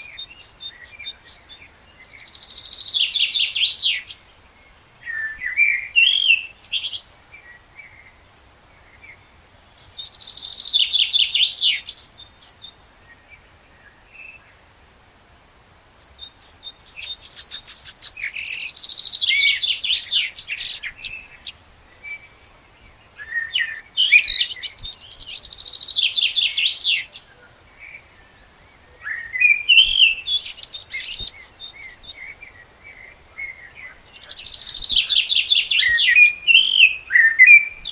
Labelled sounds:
Common Blackbird (Turdus merula)
- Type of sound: song